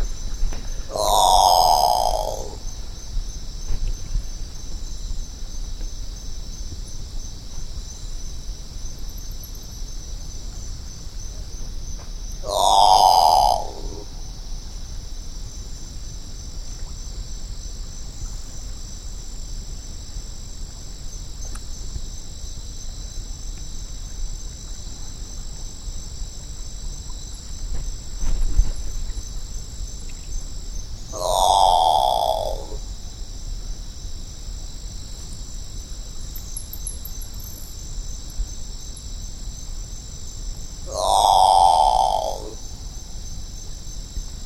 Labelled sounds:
Great Potoo (Nyctibius grandis)
- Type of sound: song